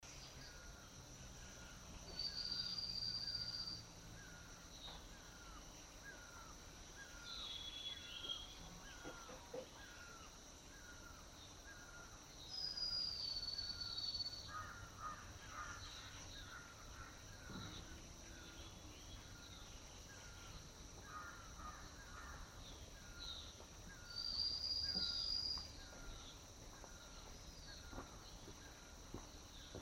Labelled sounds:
Grey-throated Babbler (Stachyris nigriceps)
- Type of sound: call, song
- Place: 20th Mile, Pedong, West Bengal, India
- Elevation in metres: 1700
- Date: 2017-06-23 10:00